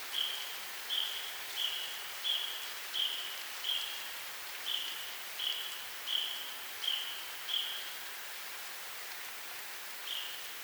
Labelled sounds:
Carolina Wren (Thryothorus ludovicianus)
- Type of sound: call